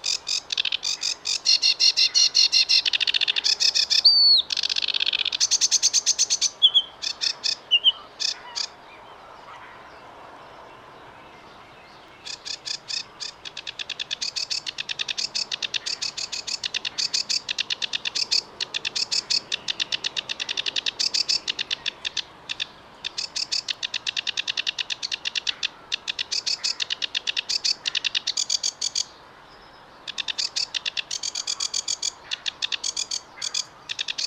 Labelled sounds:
Sedge Warbler (Acrocephalus schoenobaenus)